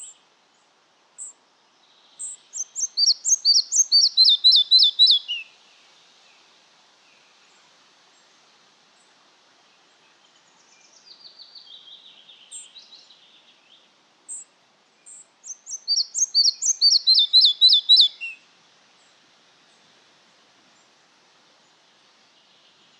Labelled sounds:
Red-breasted Flycatcher (Ficedula parva)
- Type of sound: song